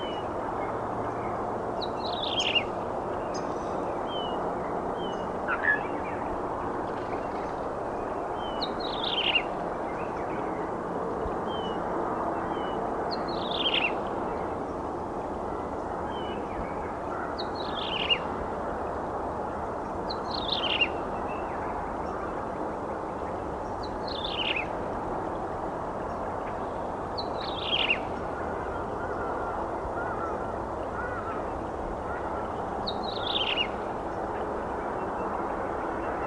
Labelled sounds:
Levaillant's Cisticola (Cisticola tinniens)
- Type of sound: call